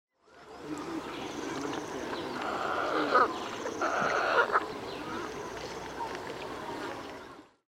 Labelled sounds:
Black Heron (Egretta ardesiaca)
- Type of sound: call
- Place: Lake Awassa, Ethiopia
- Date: 2015-12-16 18:00